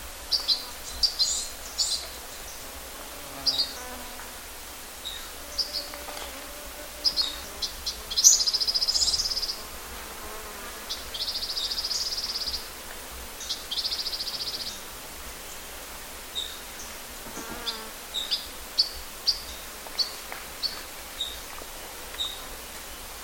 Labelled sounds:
Indonesian Serin (Chrysocorythus estherae)
- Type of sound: call, song
- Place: Lore Lindu National Park, Sulawesi, Indonesia
- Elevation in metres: 1900
- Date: 2014-09-09 10:30